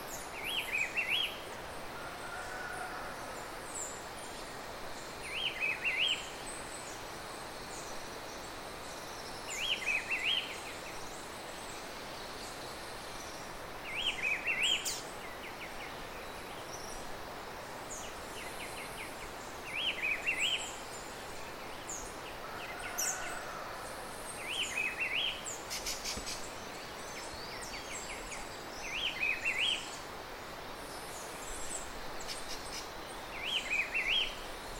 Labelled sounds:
Rufous-browed Peppershrike (Cyclarhis gujanensis)
- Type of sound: song
- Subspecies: ochrocephala
- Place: Rio Bonito de Baixo - Nova Friburgo - RJ, Brazil
- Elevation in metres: 850
- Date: 2017-02-06 08:00